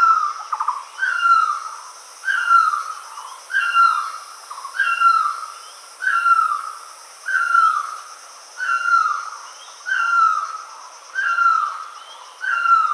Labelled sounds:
Great Barbet (Psilopogon virens)
- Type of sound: song